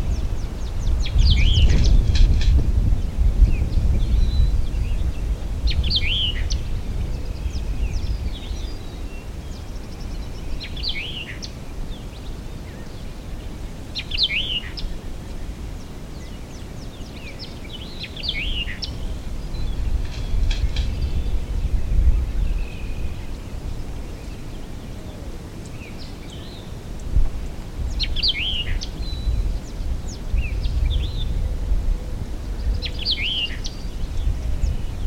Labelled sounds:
White-eyed Vireo (Vireo griseus)
- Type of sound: song